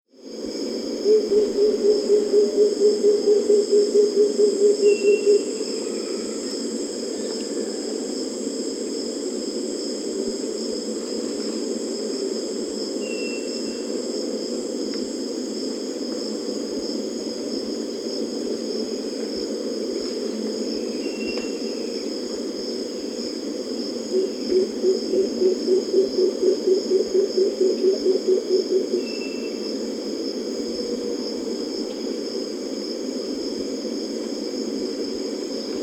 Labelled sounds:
White-mantled Barbet (Capito hypoleucus)
- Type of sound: song
- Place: Bellavista reserve, Victoria, Caldas, Colombia
- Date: 2009-12-27 17:15